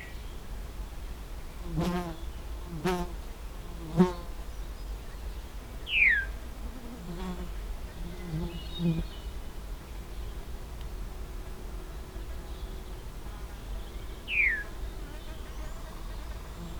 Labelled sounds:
Veery (Catharus fuscescens)